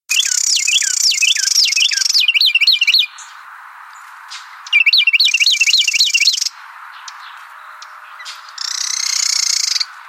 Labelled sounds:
Carolina Wren (Thryothorus ludovicianus)
- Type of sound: call, song
- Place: Northwest Vista College, San Antonio, TX, United States
- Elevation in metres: 280
- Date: 2011-11-16 09:47
- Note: Two individuals moving together, calling and scolding